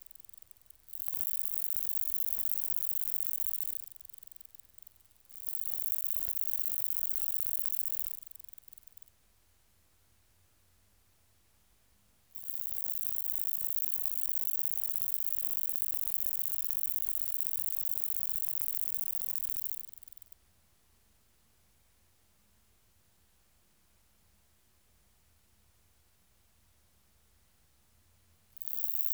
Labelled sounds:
Long-winged Conehead (Conocephalus fuscus)
- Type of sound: calling song